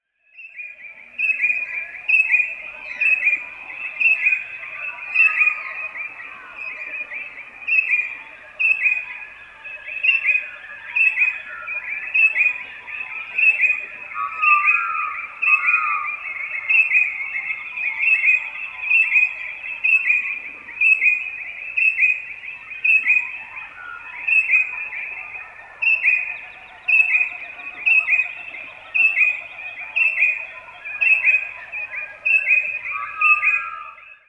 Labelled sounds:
Noisy Miner (Manorina melanocephala)
- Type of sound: song
- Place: Capertee National Park, NSW, Australia
- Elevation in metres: 440
- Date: 2015-08-21 06:00